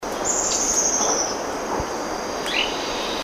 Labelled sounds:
Ornate Stipplethroat (Epinecrophylla ornata)
- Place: Cock-of-the-Rock Lodge, San Pedro, Pilcopata Road, Dpto. Cusco, Peru
- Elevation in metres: 1480
- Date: 2008-07-30 00:00